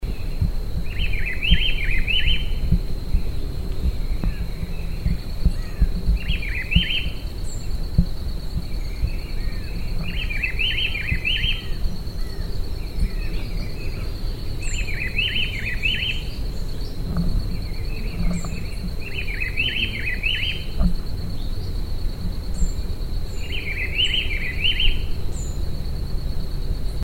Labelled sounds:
Rufous-browed Peppershrike (Cyclarhis gujanensis)
- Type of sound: song
- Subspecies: ochrocephala
- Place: Extrema, Minas Gerais, Brazil
- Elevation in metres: 1100
- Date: 2011-01-27 12:00
- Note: FNJV 30248